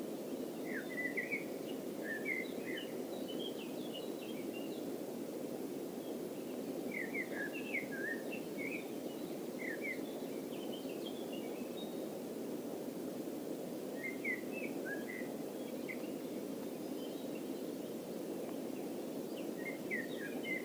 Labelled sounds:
Common Blackbird (Turdus merula)
- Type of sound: song